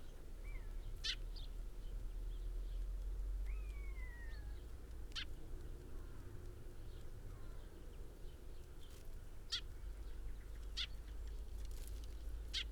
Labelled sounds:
Eurasian Tree Sparrow (Passer montanus)
- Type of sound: call